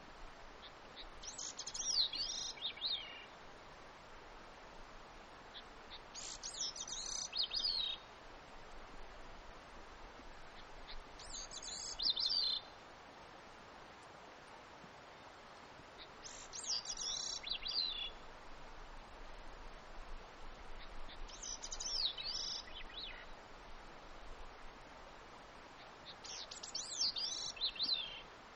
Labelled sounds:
Grey-cheeked Thrush (Catharus minimus)
- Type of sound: song